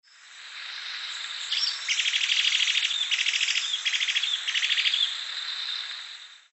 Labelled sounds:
Grey Elaenia (Myiopagis caniceps)
- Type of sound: song
- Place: Reserva Itaipu, Alto Parana, Paraguay
- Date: 2000-05-15